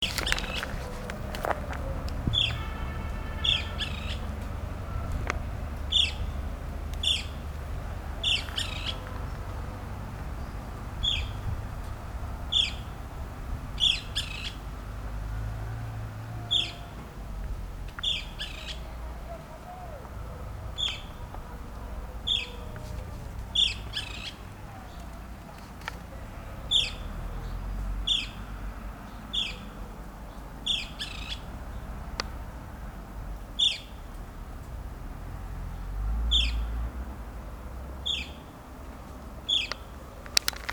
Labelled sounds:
Boat-billed Flycatcher (Megarynchus pitangua)
- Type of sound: song
- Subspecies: mexicanus
- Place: El Tizatillo, near Tegucigalpa, Honduras
- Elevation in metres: 1300
- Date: 2016-09-09 15:30